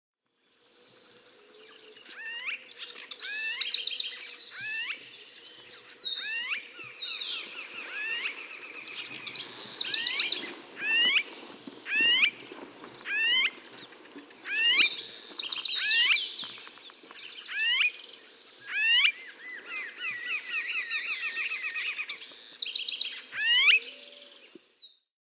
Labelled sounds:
Rufous-capped Antshrike (Thamnophilus ruficapillus)
- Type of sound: call, song
- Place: Santa Laura pass, Salta, Argentina
- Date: 2013-10-16 07:00